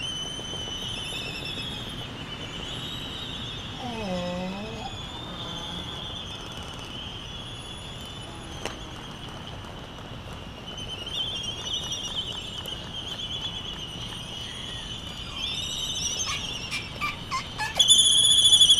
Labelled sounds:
Laysan Albatross (Phoebastria immutabilis)